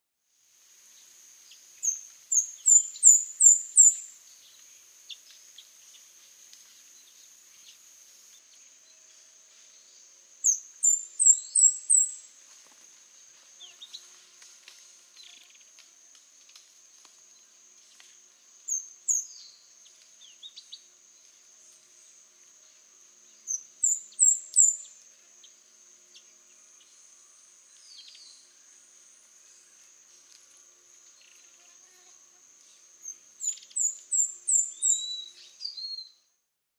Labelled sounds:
Speckled Spinetail (Cranioleuca gutturata)
- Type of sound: song
- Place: Matraca trail, Inirida, Guainia, Colombia
- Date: 2021-11-20 16:30